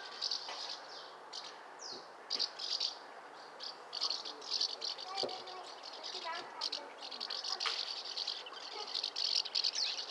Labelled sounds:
Common House Martin (Delichon urbicum)
- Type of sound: flight call